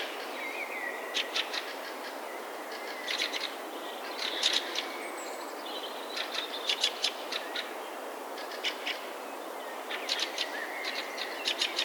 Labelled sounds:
Fieldfare (Turdus pilaris)